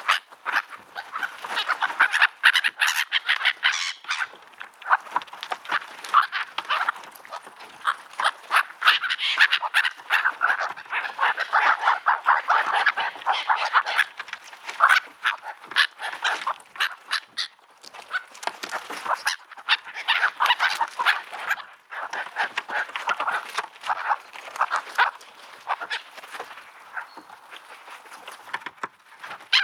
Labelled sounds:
Black-headed Gull (Chroicocephalus ridibundus)
- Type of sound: call